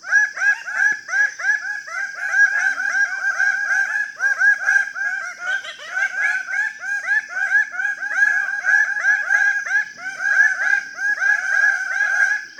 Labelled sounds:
Red Bird-of-paradise (Paradisaea rubra)
- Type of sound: song